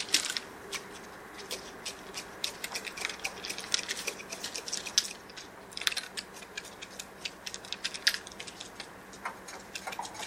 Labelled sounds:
Hooded Crow (Corvus cornix)